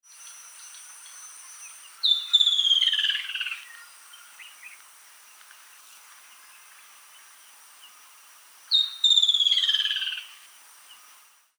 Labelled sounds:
Woodland Kingfisher (Halcyon senegalensis)
- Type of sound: call
- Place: Bunyangabu, Kabarole, Western Region, Uganda
- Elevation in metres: 1300
- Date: 2015-03-04 10:20